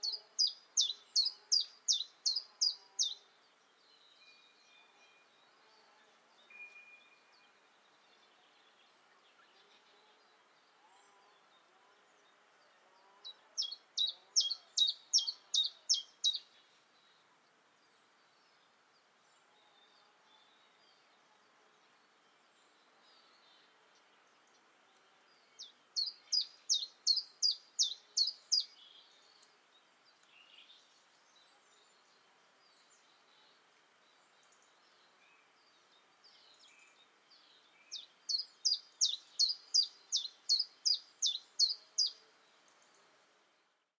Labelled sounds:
Common Chiffchaff (Phylloscopus collybita)
- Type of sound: song